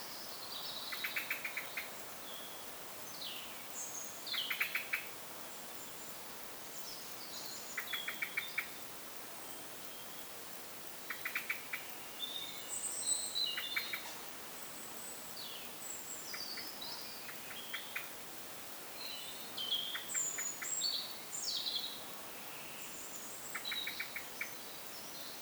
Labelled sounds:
Common Blackbird (Turdus merula)
- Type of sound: alarm call